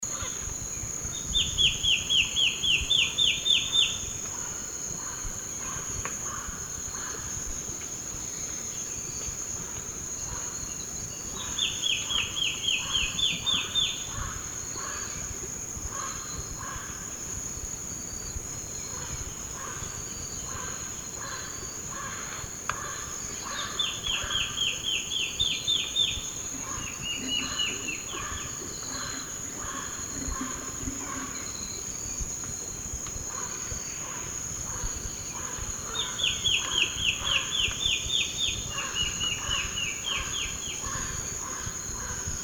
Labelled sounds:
Stub-tailed Antbird (Sipia berlepschi)
- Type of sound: call, song
- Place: Esmeraldas: 18.5 road km NNW Alto Tambo, Ecuador
- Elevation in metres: 450
- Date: 1992-02-17